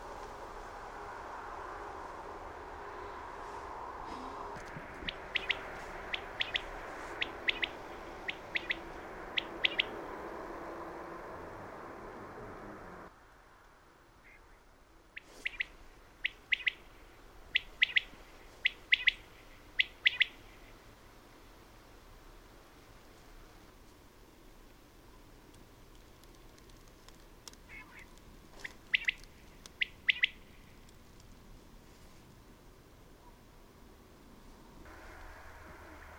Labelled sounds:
Common Quail (Coturnix coturnix)
- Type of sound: song